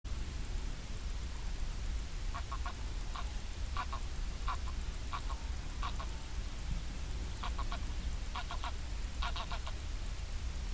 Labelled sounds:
Greylag Goose (Anser anser)
- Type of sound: flight call
- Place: doñana visitable, sevilla, andalucía, Spain
- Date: 2017-01-12
- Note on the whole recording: Grabado en una pradera de almajo cerca de zonas inundadas